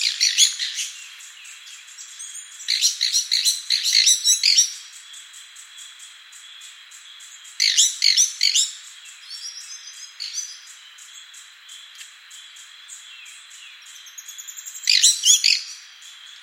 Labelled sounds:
Crested Ant Tanager (Habia cristata)
- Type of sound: call
- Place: Otun Quimbaya, Colombia
- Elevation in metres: 2000
- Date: 2017-01-12 08:30